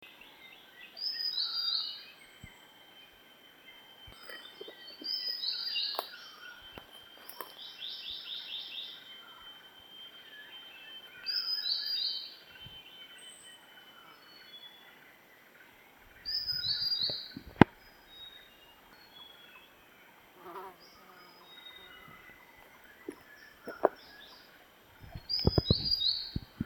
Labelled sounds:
Grey-headed Canary-flycatcher (Culicicapa ceylonensis)
- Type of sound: song
- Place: SAFE project, Sabah, Borneo, Malaysia
- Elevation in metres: 180
- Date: 2016-07-15 09:30